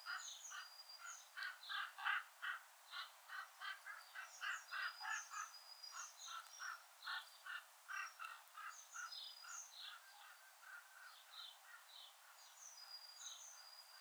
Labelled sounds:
Northern Raven (Corvus corax)
- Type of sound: flight call
- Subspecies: corax
- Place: Obere Stadt, Frankfurt/Oder, Brandenburg, Germany
- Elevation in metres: 50
- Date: 2023-05-01 13:26